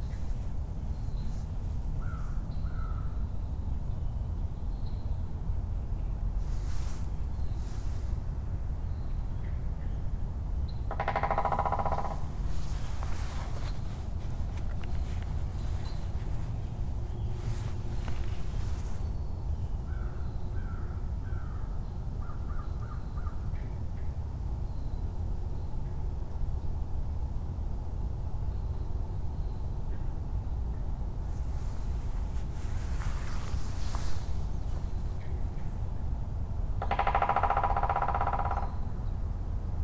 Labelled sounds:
Pileated Woodpecker (Dryocopus pileatus)
- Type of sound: drumming